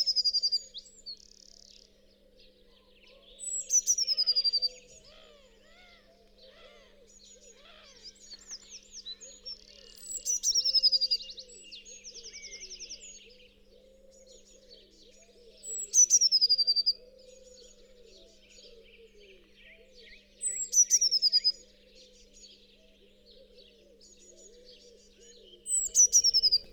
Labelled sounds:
Eurasian Blue Tit (Cyanistes caeruleus)
- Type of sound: song